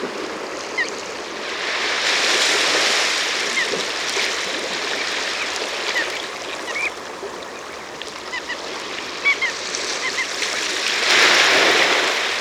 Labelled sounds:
Bar-tailed Godwit (Limosa lapponica)
- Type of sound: alarm call, call, flight call, various calls
- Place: Île-de-Sein, Finistère, Bretagne, France
- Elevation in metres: 0
- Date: 2020-09-08 08:00